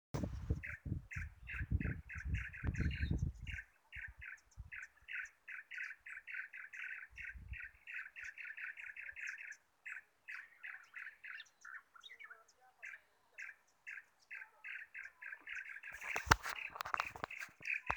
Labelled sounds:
Little Rush Warbler (Bradypterus baboecala)
- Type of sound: song
- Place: kwakilusu, oloitoktok, Kenya
- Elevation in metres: 1400
- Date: 2018-02-06 10:01